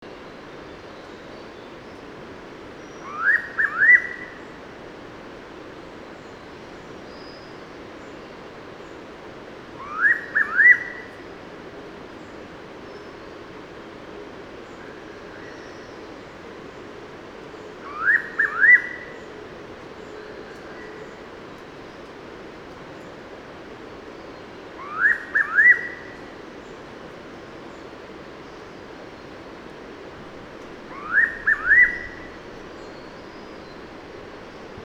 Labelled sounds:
Noisy Pitta (Pitta versicolor)
- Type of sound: song
- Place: Eungella Hinterland, Queensland, Australia
- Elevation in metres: 750
- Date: 2011-10-28 16:30